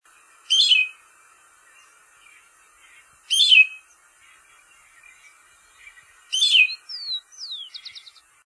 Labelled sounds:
Andean Slaty Thrush (Turdus nigriceps)
- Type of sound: song
- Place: Paclín, Catamarca, Argentina
- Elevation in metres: 1200
- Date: 2005-11-20 07:00